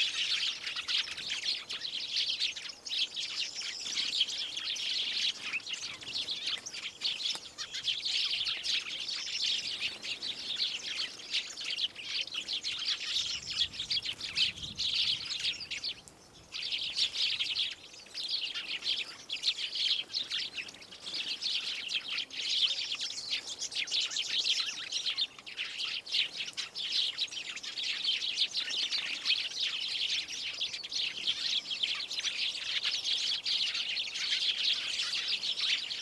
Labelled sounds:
Eurasian Tree Sparrow (Passer montanus)
- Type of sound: call